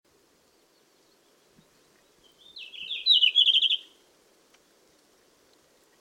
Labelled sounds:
Red-flanked Bluetail (Tarsiger cyanurus)
- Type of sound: song
- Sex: male
- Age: adult
- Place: Flatanger kommune, Trøndelag, Norway
- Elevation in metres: 200
- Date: 2020-07-02 12:50